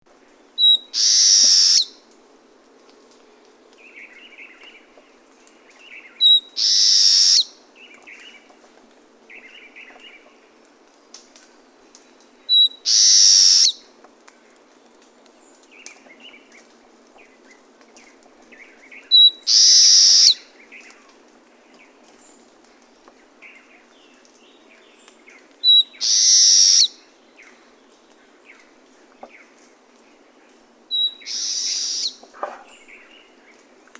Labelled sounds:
Ochre-rumped Antbird (Drymophila ochropyga)
- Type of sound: song
- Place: Monte Alegre, Telêmaco Borba, Paraná, Brazil
- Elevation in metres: 850
- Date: 2014-07-20 07:00
- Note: FCF01102 - Fonoteca Casa da Floresta